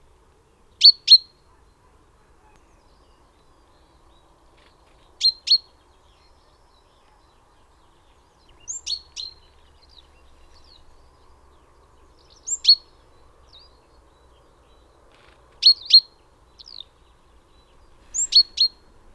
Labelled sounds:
Great Tit (Parus major)
- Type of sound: song
- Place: Tarvaala, Laukaa, Central Finland, Finland
- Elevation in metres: 90
- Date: 2015-04-15 06:30